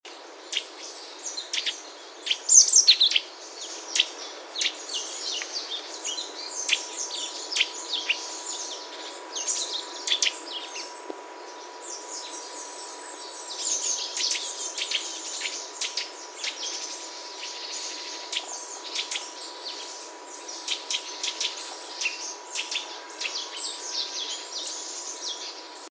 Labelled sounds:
Eurasian Nuthatch (Sitta europaea)
- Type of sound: call
- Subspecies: amurensis
- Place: Maoershan (nr Forest Research Station), Heilongjiang Province, China
- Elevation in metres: 360
- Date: 2012-07-13 07:15
- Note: calling in mixed deciduous-pine plantation